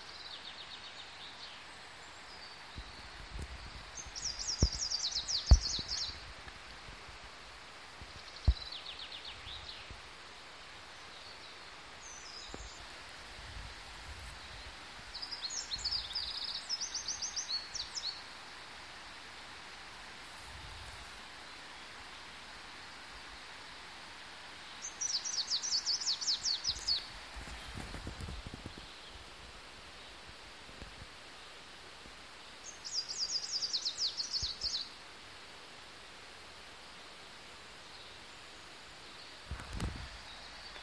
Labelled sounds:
Greenish Warbler (Phylloscopus trochiloides)
- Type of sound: song